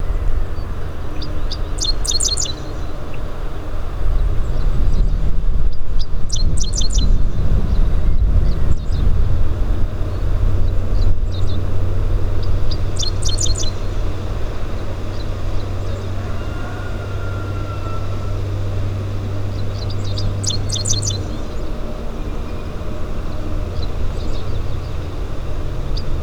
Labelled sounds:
Dickcissel (Spiza americana)
- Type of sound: song
- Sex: male
- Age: adult
- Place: Ford River Township (near Hyde), Delta County, Michigan, United States
- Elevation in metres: 220
- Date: 2022-07-12 07:30
- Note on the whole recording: Unmodified recording.Field of daisies and other wildflowers with a two-meter wide border of long grass, shrubs and small trees along the road. Road was quiet because it was closed off for repair. Male Dickcissel flew from telephone wire down to one of the shrubs and sang. Temperature in the low 60s, overcast